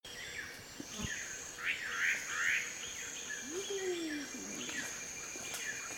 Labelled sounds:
Finsch's Rufous Thrush (Stizorhina finschi)
- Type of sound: call
- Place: Bobiri Butterfly Reserve, Ghana
- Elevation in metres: 100
- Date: 2021-11-04 11:00